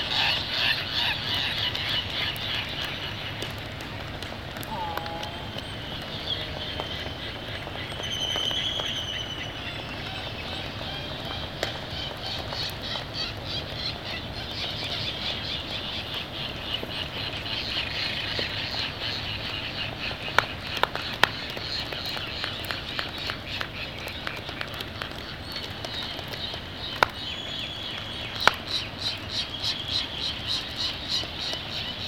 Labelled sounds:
Laysan Albatross (Phoebastria immutabilis)